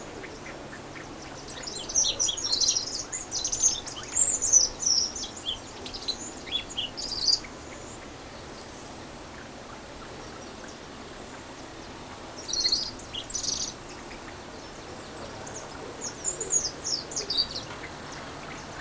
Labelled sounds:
Shiny Cowbird (Molothrus bonariensis)
- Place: La Esmeralda (Manizales, Caldas), Colombia
- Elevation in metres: 2100
- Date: 2023-11-17 13:54